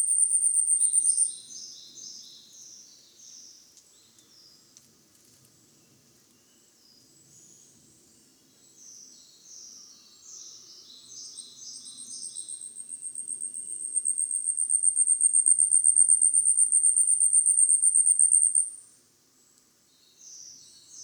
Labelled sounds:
Asian Stubtail (Urosphena squameiceps)
- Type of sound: song